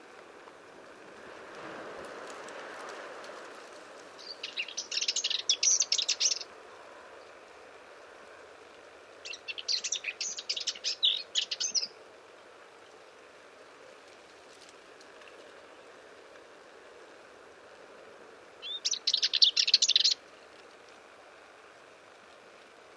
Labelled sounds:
Eastern Subalpine Warbler (Curruca cantillans)
- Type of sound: song